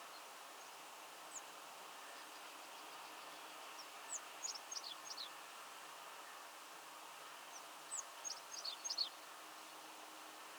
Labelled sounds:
Rock Bunting (Emberiza cia)